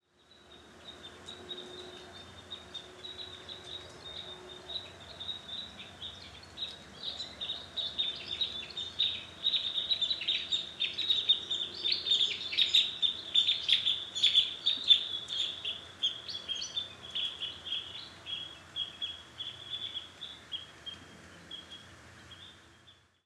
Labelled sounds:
Parrot Crossbill (Loxia pytyopsittacus)
- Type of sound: flight call
- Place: Kåddis, Umeå, Västerbottens län, Sweden
- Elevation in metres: 60
- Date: 2023-10-03 09:00
- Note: SNR 41dB (ISO/ITU). Call type N21